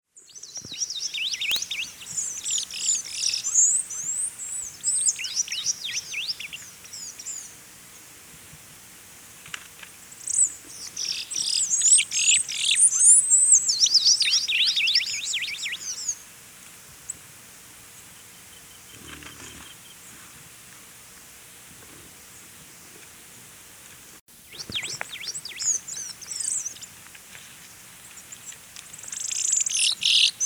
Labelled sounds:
Yellow-breasted Brushfinch (Atlapetes latinuchus)
- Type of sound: duet
- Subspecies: comptus
- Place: Loja: below Gueledel, Ecuador
- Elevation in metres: 2400
- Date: 1992-11-05 09:10